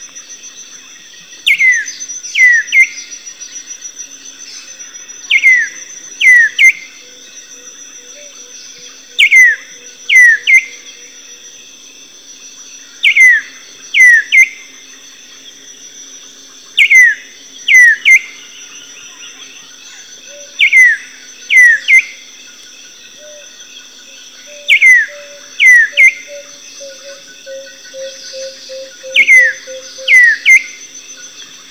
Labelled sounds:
African Emerald Cuckoo (Chrysococcyx cupreus)
- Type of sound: song
- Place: Ivindo, Ogooue-Ivindo, Gabon
- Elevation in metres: 550
- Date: 2013-12-05 06:30